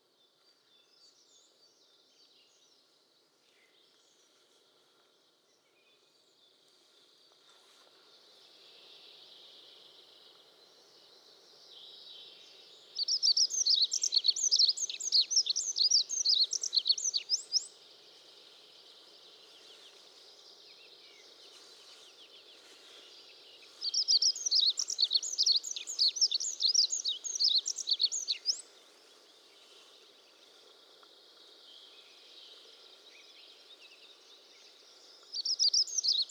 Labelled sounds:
Olive-backed Pipit (Anthus hodgsoni)
- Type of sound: song